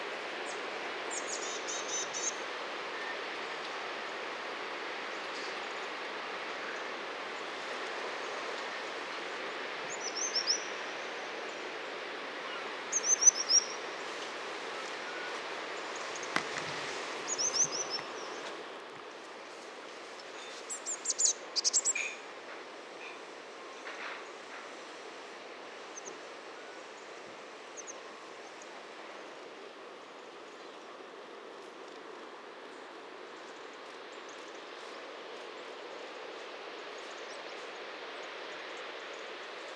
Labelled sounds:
Eurasian Blue Tit (Cyanistes caeruleus)
- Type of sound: call, flight call, song, various calls
- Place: Île-de-Sein, Finistère, Bretagne, France
- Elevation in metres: 0
- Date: 2021-10-01 09:00